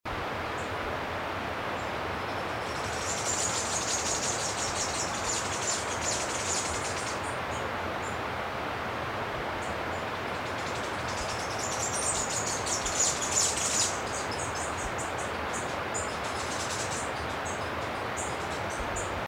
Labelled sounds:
Piura Hemispingus (Sphenopsis piurae)
- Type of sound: song
- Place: Bosque Cachil, Peru
- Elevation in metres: 2500
- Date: 2010-07-09 07:30